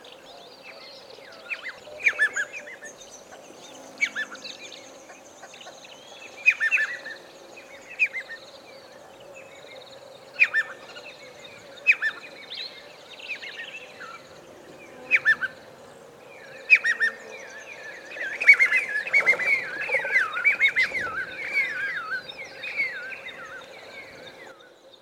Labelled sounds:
Red-faced Mousebird (Urocolius indicus)
- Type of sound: song
- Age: adult
- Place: Makana Local Municipality (near Glen Ambrose), Western District, Eastern Cape, South Africa
- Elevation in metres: 340
- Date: 2020-12-13 11:00
- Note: A small flock of mousebirds were calling while foraging in shrubs on the roadside and at the end of this clip they all fly off together. Recorded in early summer